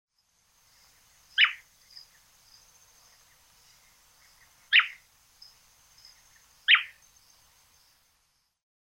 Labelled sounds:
Blue Manakin (Chiroxiphia caudata)
- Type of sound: all
- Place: Yacutinga Lodge, Andresito, Misiones, Argentina
- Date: 2003-03-19